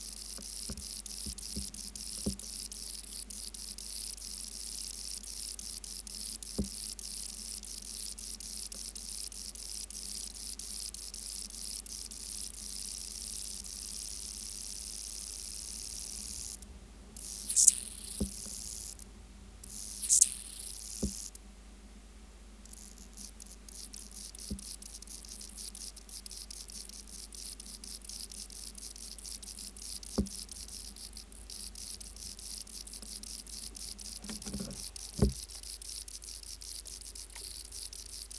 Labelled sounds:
Chorthippus karelini
- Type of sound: courtship song